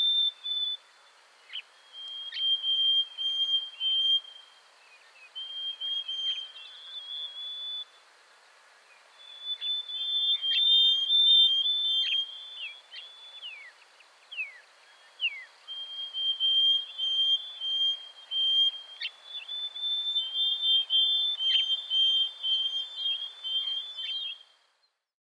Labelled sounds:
Pied Honeyeater (Certhionyx variegatus)
- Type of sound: song